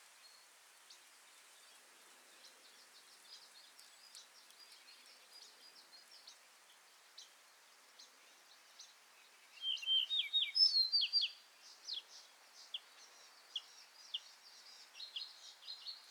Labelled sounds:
Bluethroat (Luscinia svecica)
- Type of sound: song